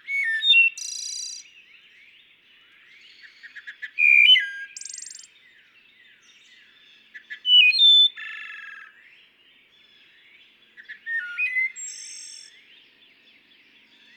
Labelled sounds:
Wood Thrush (Hylocichla mustelina)
- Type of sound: dawn song